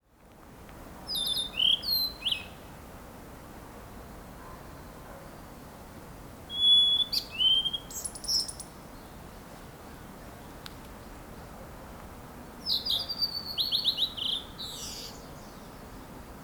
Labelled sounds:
Blue-and-white Flycatcher (Cyanoptila cyanomelana)
- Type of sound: song
- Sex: male
- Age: adult
- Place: Busan, Busan, South Korea
- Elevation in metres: 110
- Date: 2017-04-30 09:00